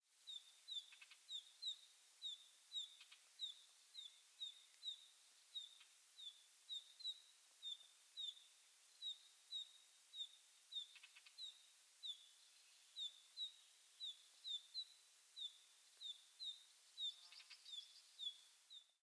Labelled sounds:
Blue Rock Thrush (Monticola solitarius)
- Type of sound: alarm call, begging call, call
- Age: adult, juvenile
- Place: Baix Camp (near Nules), Tarragona, Cataluña, Spain
- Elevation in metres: 50
- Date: 2021-05-31 08:30
- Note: An adult male carrying a lizard for his chicks